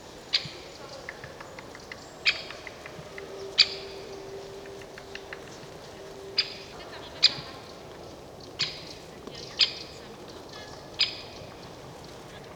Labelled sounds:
Great Spotted Woodpecker (Dendrocopos major)
- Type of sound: call, low call
- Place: Saint-Léger-en-Yvelines, Yvelines, Île-de-France, France
- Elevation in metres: 130
- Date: 2021-01-10 08:00
- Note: Complicated call, probable Great but could also be Middle Spotted Woodpecker